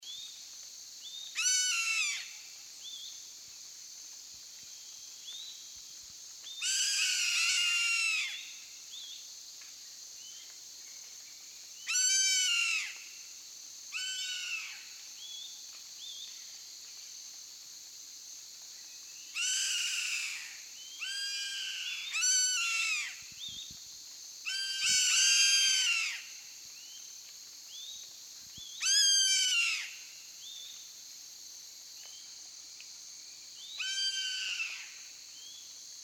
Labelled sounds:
Black Caracara (Daptrius ater)
- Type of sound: call
- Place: Yasuní Research Station, Parque Nacional Yasuní, Orellana, Ecuador
- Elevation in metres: 280
- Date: 2008-04-22 06:30
- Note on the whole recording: 2 adults calling from treetops; 1 juvenile perched nearby